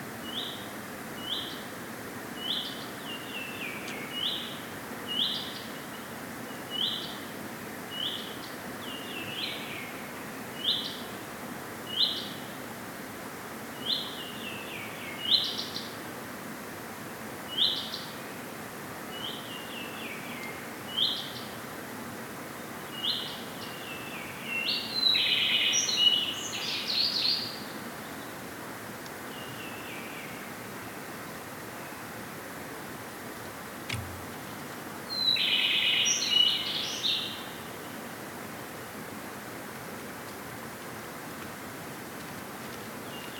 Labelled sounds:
Common Redstart (Phoenicurus phoenicurus)
- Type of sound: song